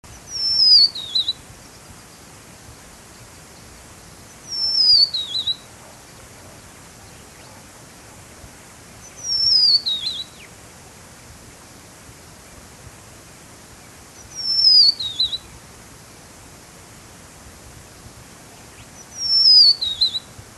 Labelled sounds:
Chestnut-bellied Mountain Tanager (Dubusia castaneoventris)
- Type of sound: Song
- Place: Between C. Pucar Pata and C. Khora Pampa; Ayopaya. (Cochabamba), Bolivia
- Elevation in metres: 3400
- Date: 1997-10-22 6:40
- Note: After playback. In a patch of humid forest. Ref: NK CLXVIIA 420-442